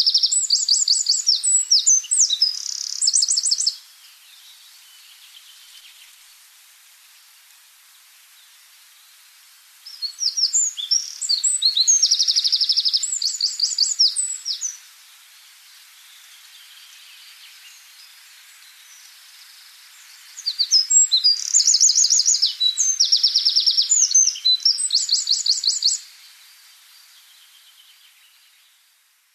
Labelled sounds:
Eurasian Wren (Troglodytes troglodytes)
- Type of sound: song